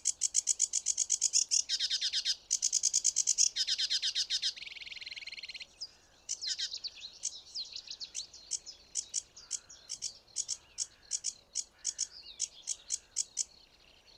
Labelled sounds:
Sedge Warbler (Acrocephalus schoenobaenus)